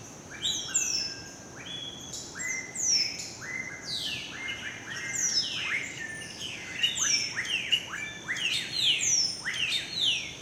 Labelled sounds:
Melodious Blackbird (Dives dives)
- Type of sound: call